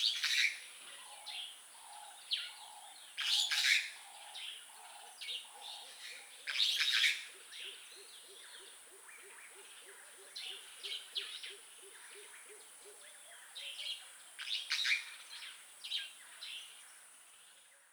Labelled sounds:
Long-tailed Glossy Starling (Lamprotornis caudatus)
- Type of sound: call